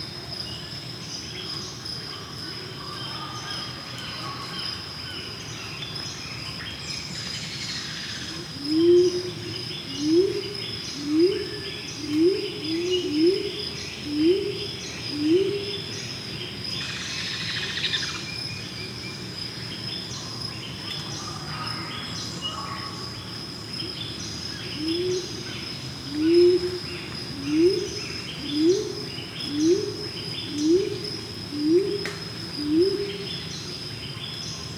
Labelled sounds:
Superb Fruit Dove (Ptilinopus superbus)
- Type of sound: song